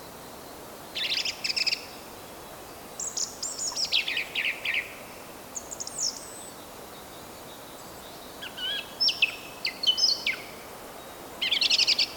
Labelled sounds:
Song Thrush (Turdus philomelos)
- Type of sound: song